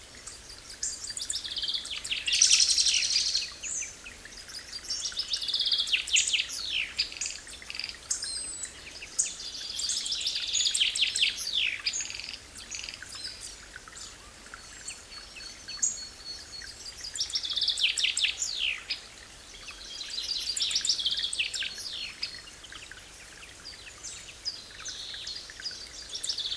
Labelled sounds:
Hawfinch (Coccothraustes coccothraustes)
- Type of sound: song